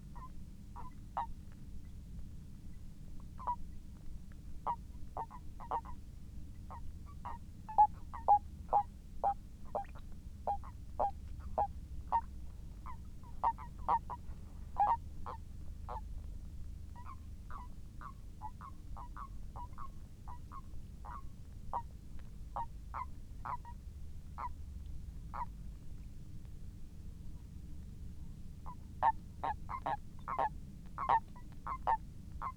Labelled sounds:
Common Toad (Bufo bufo)
- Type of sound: advertisement call